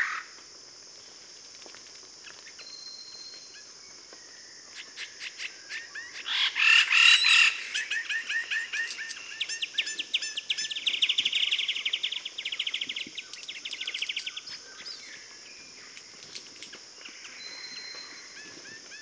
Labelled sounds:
Standardwing (Semioptera wallacii)
- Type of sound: song